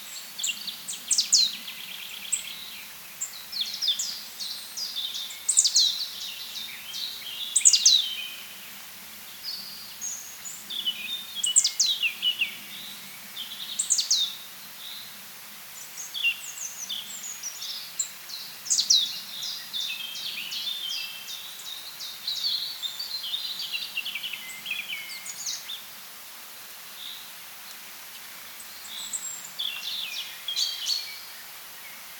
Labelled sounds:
Marsh Tit (Poecile palustris)
- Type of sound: call
- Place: Bratina, Općina Pisarovina, Zagreb County, Croatia
- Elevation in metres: 200
- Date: 2022-04-18 08:35
- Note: Three birds chasing around the trees